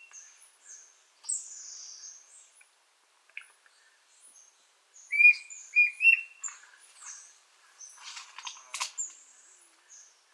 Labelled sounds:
Brown-banded Antpitta (Grallaria milleri)
- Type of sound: song